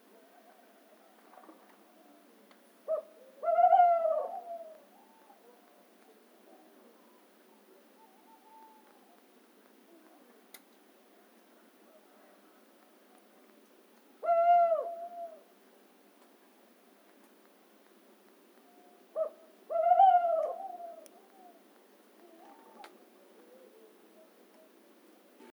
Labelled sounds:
Tawny Owl (Strix aluco)
- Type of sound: call